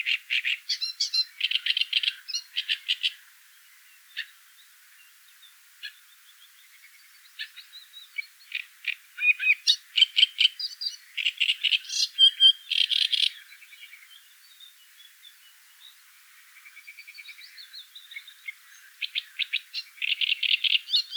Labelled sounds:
Great Reed Warbler (Acrocephalus arundinaceus)
- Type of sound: song
- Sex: male
- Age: adult
- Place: Gmina Podegrodzie (near Podegrodzie), nowosądecki, Małopolskie, Poland
- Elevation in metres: 300
- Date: 2020-07-18 10:30